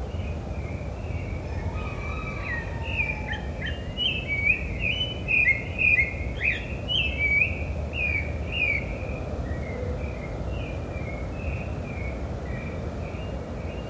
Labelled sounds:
Rufous-bellied Thrush (Turdus rufiventris)
- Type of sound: song